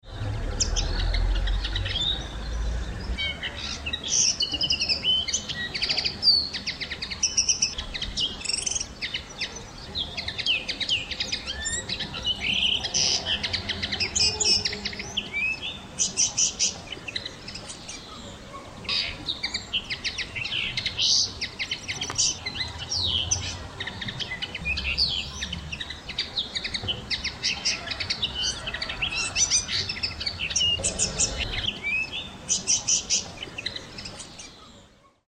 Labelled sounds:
Common Linnet (Linaria cannabina)
- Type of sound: song
- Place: Bihać, Bosnia Herzegovina
- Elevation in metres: 300
- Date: 2017-08-05 17:00
- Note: Juričica (Konopljarka, Linaria cannabina, Carduelis cannabina)